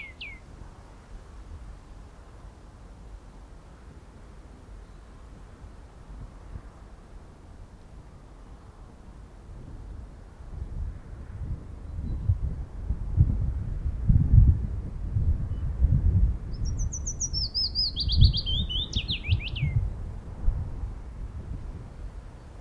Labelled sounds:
Willow Warbler (Phylloscopus trochilus)
- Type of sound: song